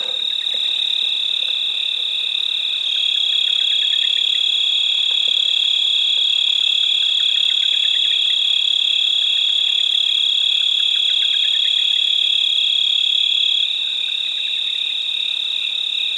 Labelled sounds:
Buff-collared Nightjar (Antrostomus ridgwayi)
- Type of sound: song
- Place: Arivaca Creek, Buenos Aires NWR, Pima County, Arizona, United States
- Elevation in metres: 1100
- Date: 2015-05-29 21:00
- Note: High pass filter ran and amplified, documentation of two individuals counter singing. Same individuals as XC254050